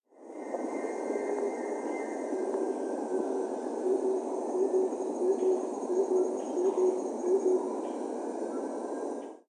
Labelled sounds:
Gilded Barbet (Capito auratus)
- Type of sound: song
- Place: Amazon Manu Lodge, Madre de Dios, Peru
- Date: 2009-07-22 17:30
- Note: ID certainty 100%. (Archiv. tape 543 side A track 71 seq. A)